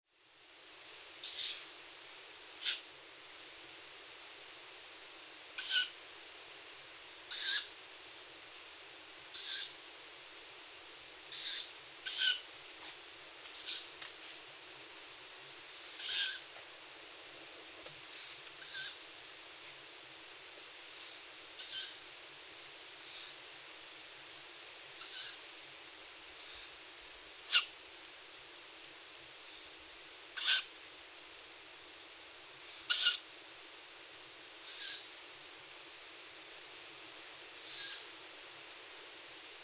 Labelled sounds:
Tawny Owl (Strix aluco)
- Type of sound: begging call
- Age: juvenile
- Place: Hornborgasjön, Västra Götalands län, Sweden
- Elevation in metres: 120
- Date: 1968-06-23 00:00